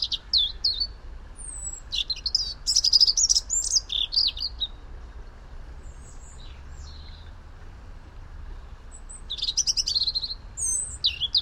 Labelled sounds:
European Robin (Erithacus rubecula)
- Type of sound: song